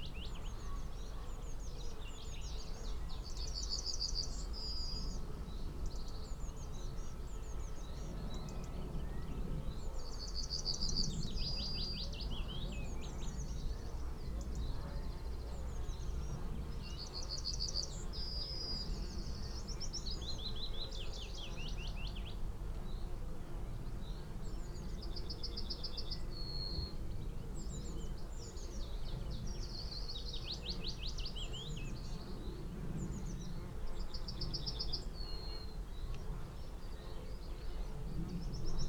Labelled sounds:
Eurasian Blackcap (Sylvia atricapilla)
- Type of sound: song